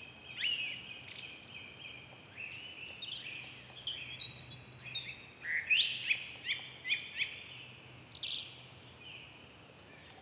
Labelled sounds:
Song Thrush (Turdus philomelos)
- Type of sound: song